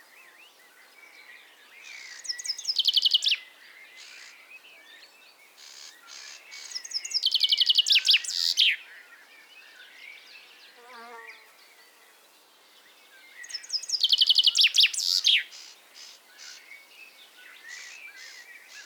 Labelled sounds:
Common Chaffinch (Fringilla coelebs)
- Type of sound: song